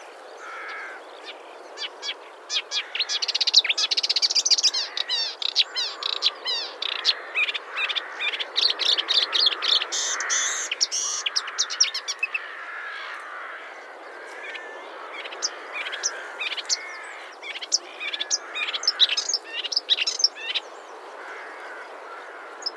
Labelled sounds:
Marsh Warbler (Acrocephalus palustris)
- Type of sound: song